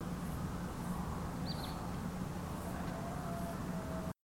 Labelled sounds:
Wood Sandpiper (Tringa glareola)
- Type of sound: nocturnal flight call
- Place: Mouroux, Seine-et-Marne, Île-de-France, France
- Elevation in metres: 140
- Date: 2021-08-27 05:30